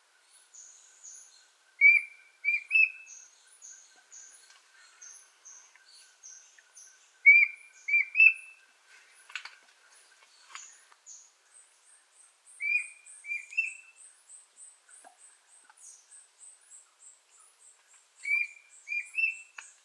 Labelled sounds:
Brown-banded Antpitta (Grallaria milleri)
- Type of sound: song